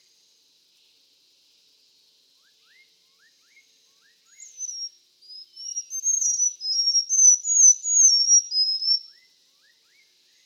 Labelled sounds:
Rufous-browed Flycatcher (Anthipes solitaris)